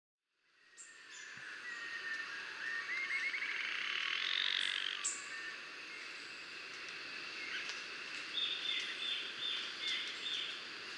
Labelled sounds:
Yellow-billed Jacamar (Galbula albirostris)